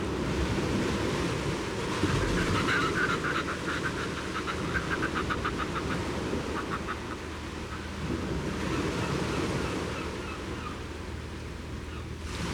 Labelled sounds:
Northern Fulmar (Fulmarus glacialis)
- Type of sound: call
- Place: Scarborough District (near Whitby), North Yorkshire, England, United Kingdom
- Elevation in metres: 20